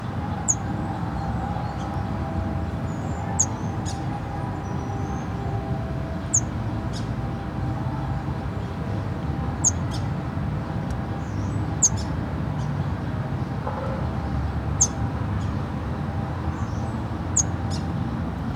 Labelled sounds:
Canyon Towhee (Melozone fusca)
- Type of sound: call
- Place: Universidad Michoacana university campus, Morelia, Mexico
- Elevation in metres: 1900
- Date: 2012-07-11 12:00